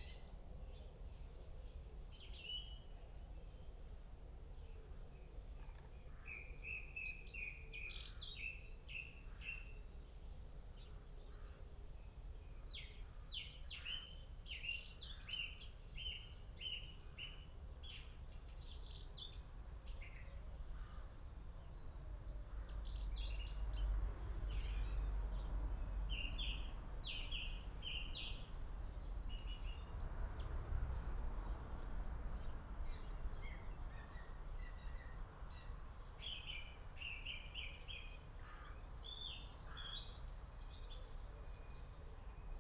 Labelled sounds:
Dunnock (Prunella modularis)